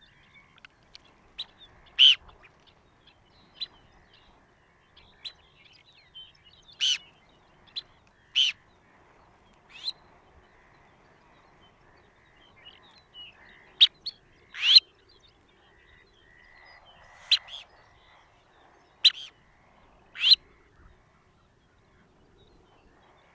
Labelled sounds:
Red Phalarope (Phalaropus fulicarius)
- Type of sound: call